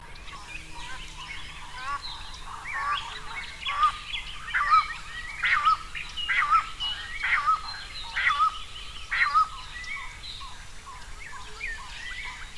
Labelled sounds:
Long-tailed Wood Partridge (Dendrortyx macroura)
- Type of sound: song
- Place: El Jacal de San Antonio area, Colima, Mexico
- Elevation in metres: 1000
- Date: 2002-03-27 09:00
- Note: ID certainty 100%. (Archiv. tape 142 side B track 23 seq. A)